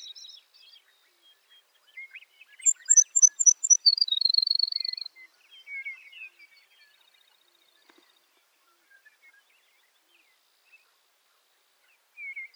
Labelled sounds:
Baird's Sparrow (Centronyx bairdii)
- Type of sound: song